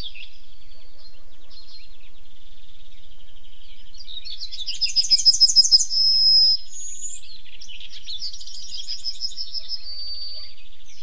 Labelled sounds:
Yellowhammer (Emberiza citrinella)
- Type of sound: song